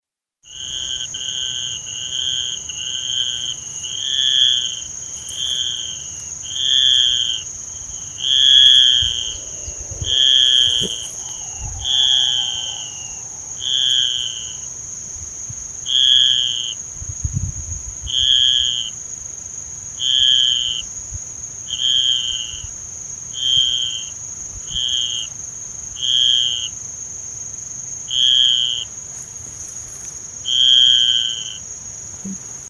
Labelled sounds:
Ocellated Crake (Micropygia schomburgkii)
- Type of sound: song
- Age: adult
- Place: Campo San Juan Misiones, Argentina
- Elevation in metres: 170
- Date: 2022-08-26 11:00